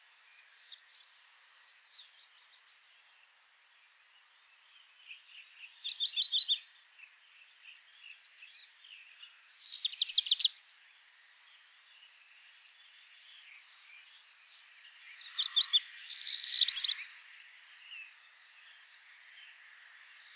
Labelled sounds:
Black Redstart (Phoenicurus ochruros)
- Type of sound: song